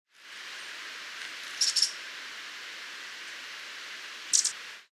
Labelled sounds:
Violet Sabrewing (Campylopterus hemileucurus)
- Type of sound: call
- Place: Cabañas los Quetzales, Panama
- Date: 2015-03-02 15:00